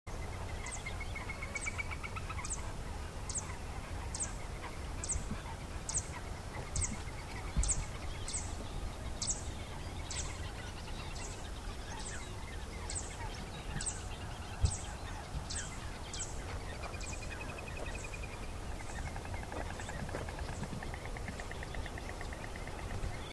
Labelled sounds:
Zitting Cisticola (Cisticola juncidis)
- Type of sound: song
- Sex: male
- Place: dehesa de abajo, puebla del río, sevilla, andalucía, Spain
- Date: 2015-05-17